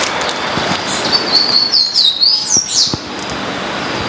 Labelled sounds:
Golden-crowned Warbler (Basileuterus culicivorus)
- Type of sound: song
- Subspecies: hypoleucus
- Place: Poços de Caldas, Poços de Caldas, Minas Gerais, Brazil
- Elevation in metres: 1200
- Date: 2014-01-25 07:00